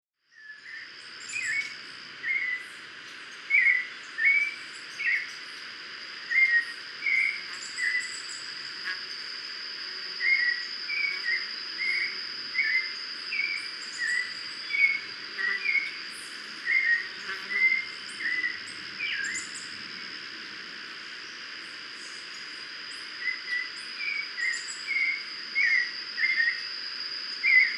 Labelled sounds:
Pale-vented Thrush (Turdus obsoletus)
- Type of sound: song
- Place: Tapantí NP, Cartago, Costa Rica
- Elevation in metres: 1250
- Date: 2010-03-16 16:30